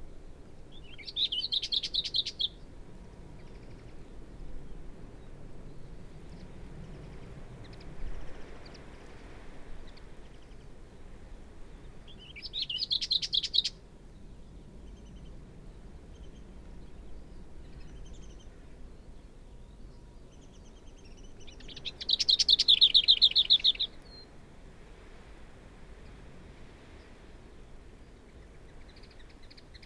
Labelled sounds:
Lesser Whitethroat (Curruca curruca)
- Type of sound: song